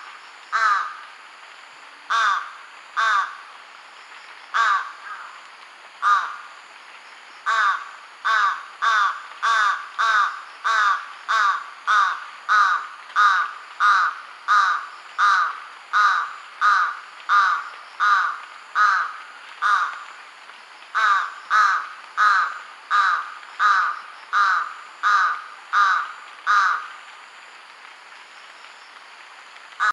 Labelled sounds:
Slender-billed Crow (Corvus enca)
- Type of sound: flight call